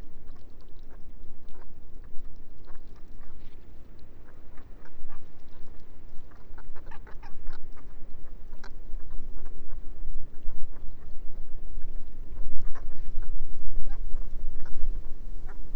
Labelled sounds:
Brant Goose (Branta bernicla)
- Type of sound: call
- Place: Goulven, Finistere, Brittany, France
- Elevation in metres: 0
- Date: 2024-01-18 10:41